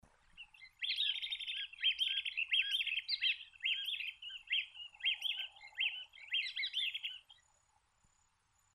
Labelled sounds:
Chapada Flycatcher (Guyramemua affine)
- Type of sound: song
- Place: praia do Buriti, Palmas, Tocantins, Brazil
- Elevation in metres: 240
- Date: 2014-06-01 10:30